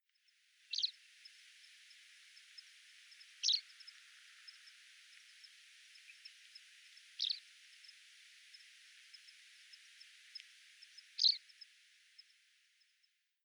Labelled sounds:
Tawny Pipit (Anthus campestris)
- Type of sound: call, flight call
- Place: United Arab Emirates, Fujayrah
- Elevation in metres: 500
- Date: 2019-02-27 15:55